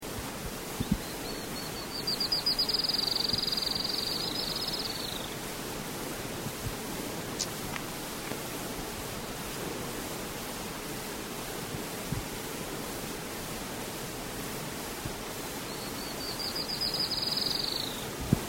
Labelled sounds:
Scribble-tailed Canastero (Asthenes maculicauda)
- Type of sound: song
- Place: Cerro Alto de Minas (camp), Tariquia, Tarija, Bolivia
- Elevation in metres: 3350
- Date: 1992-10-17 13:00
- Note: In fog and drizzle